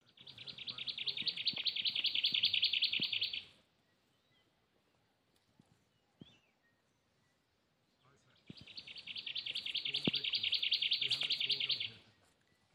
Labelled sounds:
Evergreen Forest Warbler (Bradypterus lopezi)
- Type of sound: song
- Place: Magamba, west usambara, Tanzania
- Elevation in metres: 1700
- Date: 2022-11-12 12:26